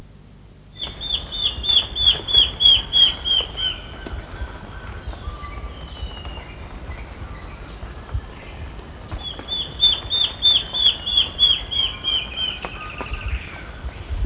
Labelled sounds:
Black-faced Antbird (Myrmoborus myotherinus)
- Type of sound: song
- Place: Cocha Cashu Biological Station, Manu National Park, Peru
- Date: 2001-08-24
- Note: two bursts. Habitat: Evergreen lowland forest, Flood plain forest. Ref: CC4A20